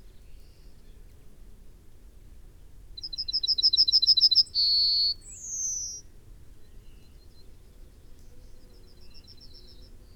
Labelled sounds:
Yellowhammer (Emberiza citrinella)
- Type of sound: song